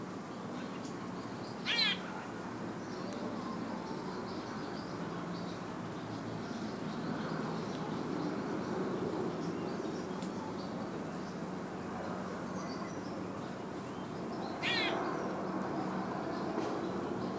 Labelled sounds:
Black-vented Oriole (Icterus wagleri)
- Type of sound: alarm call, call
- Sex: female, male
- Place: Santa María Ahuacatitlán, Cuernavaca, Morelos, Mexico
- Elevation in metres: 2000
- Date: 2015-09-13 10:26
- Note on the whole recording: Dos individuos forrajeando en un arbusto de Crotalaria agatiflora en plena floración. Altura aproximada de las aves respecto al suelo: 4 m (altura máxima del arbusto). Llamado de alerta ante la proximidad del grabador, sin dejar de forrajear. Grabación hecha en jardín de barrio suburbano al norte de la ciudad de Cuernavaca, Morelos. La vegetación original de la zona es de pinos y encinos, pero la urbanzación la ha perturbado. Grabación hecha con un grabadora SONY PCM-M10, con los micrófonos integrados. Audio amplificado y filtrado para reducir ruido de fondo con Audacity